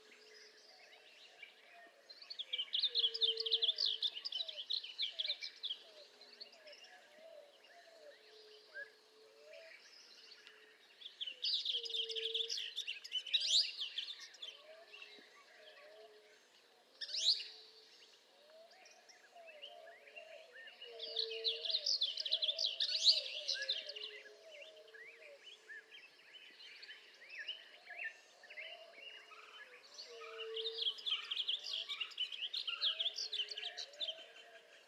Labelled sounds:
Thick-billed Kingbird (Tyrannus crassirostris)
- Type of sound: call